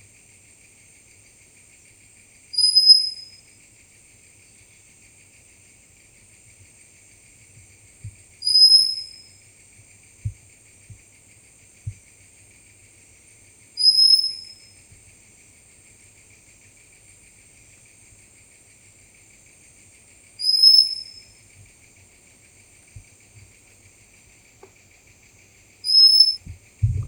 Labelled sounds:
Black-faced Hawk (Leucopternis melanops)
- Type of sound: call